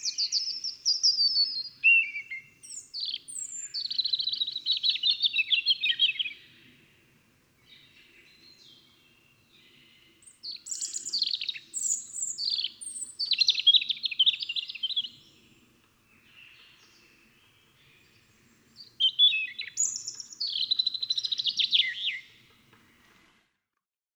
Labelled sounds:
European Robin (Erithacus rubecula)
- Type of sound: song